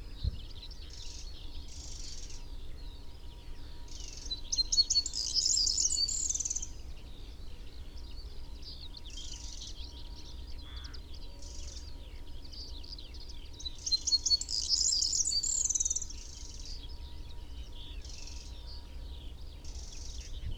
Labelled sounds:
Corn Bunting (Emberiza calandra)
- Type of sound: song